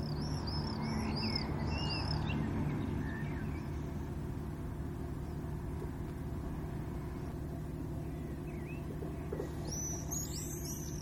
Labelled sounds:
Common Swift (Apus apus)